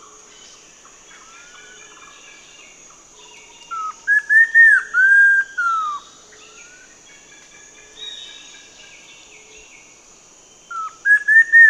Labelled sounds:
Black-throated Wren-Babbler (Turdinus atrigularis)
- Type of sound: song